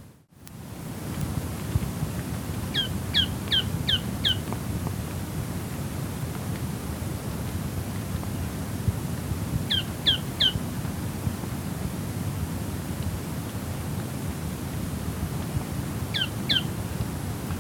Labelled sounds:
Tschudi's Tapaculo (Scytalopus acutirostris)